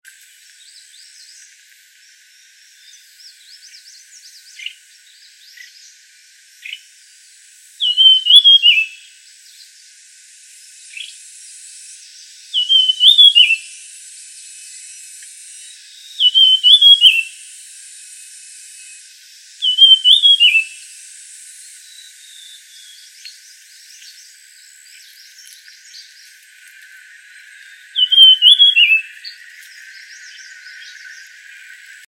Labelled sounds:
Dusky Fulvetta (Schoeniparus brunneus)
- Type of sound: song
- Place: ShengTangShan, Laibin Shi, Guangxi Zhuangzuzizhiqu, China
- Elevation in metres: 700
- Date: 2020-07-31 09:00